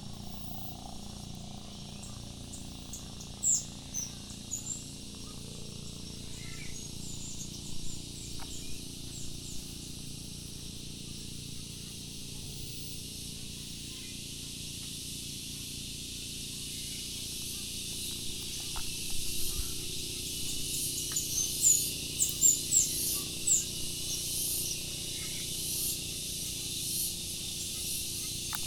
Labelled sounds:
Purple-throated Sunbird (Leptocoma sperata)
- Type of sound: song